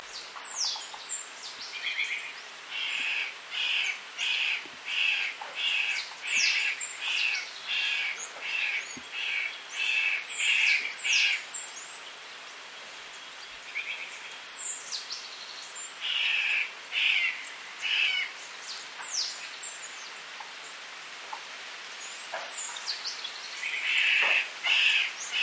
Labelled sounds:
Yellow-headed Caracara (Milvago chimachima)
- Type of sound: alarm call
- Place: Roura, Beauséjour, French Guiana
- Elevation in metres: 110
- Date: 2018-09-06 14:00